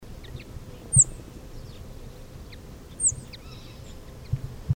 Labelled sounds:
Rock Bunting (Emberiza cia)
- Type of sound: flight call
- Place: Aguaviva de la Vega, Soria, Castilla y León, Spain
- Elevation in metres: 950
- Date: 2020-07-20 08:00